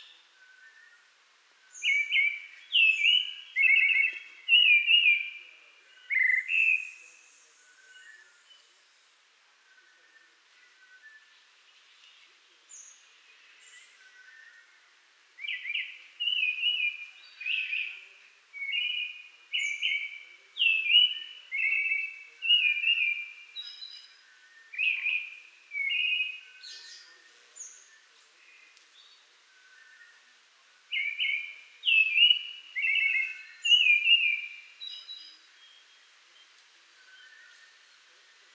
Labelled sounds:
White-throated Thrush (Turdus assimilis)
- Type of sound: song